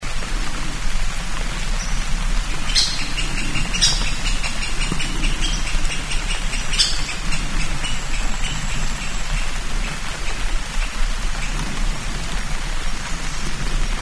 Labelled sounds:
Orange-backed Woodpecker (Reinwardtipicus validus)
- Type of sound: call
- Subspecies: xanthopygius
- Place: Johor, Panti Forest Reserve, Ridge Trail, Malaysia
- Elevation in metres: 40
- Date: 2010-10-25 13:10
- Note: Female-plumaged, half-way a giant old tree